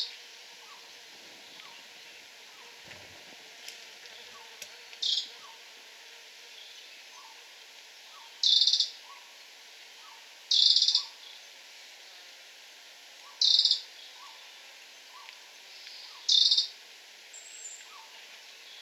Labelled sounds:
Little Pied Flycatcher (Ficedula westermanni)